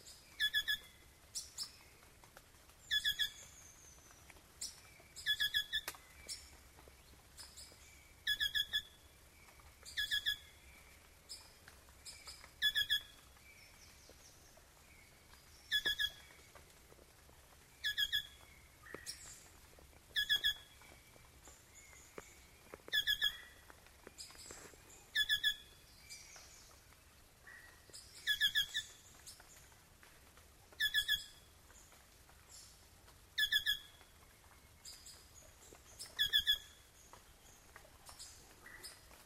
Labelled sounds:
Boa Nova Tapaculo (Scytalopus gonzagai)
- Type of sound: call